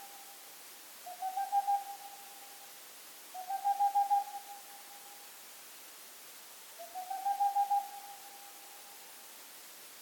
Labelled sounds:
Boreal Owl (Aegolius funereus)
- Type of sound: song